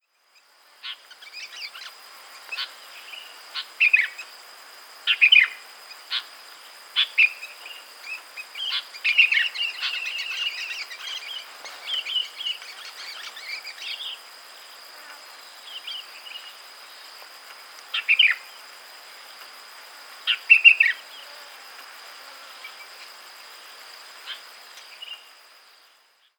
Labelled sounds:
Sooty-headed Bulbul (Pycnonotus aurigaster)
- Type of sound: call, song
- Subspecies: klossi
- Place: Lai Ngao (near Muang Yai), Wiang Kaen District, Chiang Rai, Thailand
- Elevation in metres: 340
- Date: 2023-05-21 16:30
- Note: This recording captures a good range of vocalizations for this species